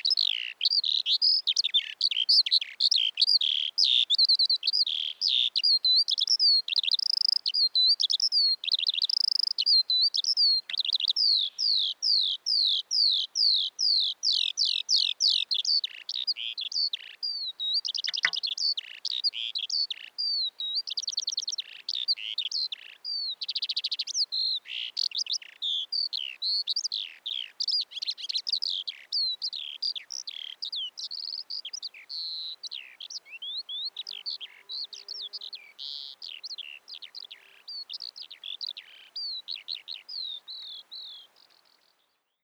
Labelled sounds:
Eurasian Skylark (Alauda arvensis)
- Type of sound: song